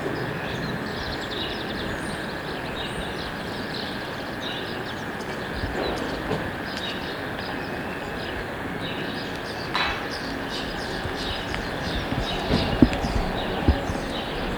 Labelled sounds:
Common Chiffchaff (Phylloscopus collybita)